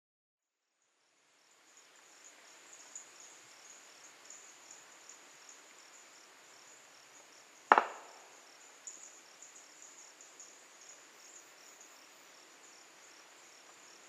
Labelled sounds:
Robust Woodpecker (Campephilus robustus)
- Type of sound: drumming
- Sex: male
- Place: Paraibuna, São Paulo, Brazil
- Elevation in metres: 800
- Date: 2013-07-29 15:00